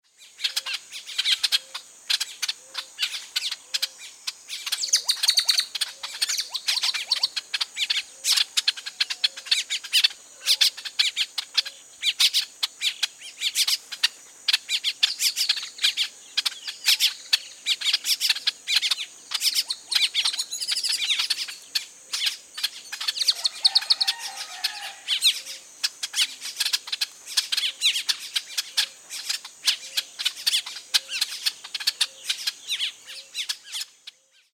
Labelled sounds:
Carib Grackle (Quiscalus lugubris)
- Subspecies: lugubris
- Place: Mana, village, French Guiana
- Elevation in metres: 2
- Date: 2008-06-29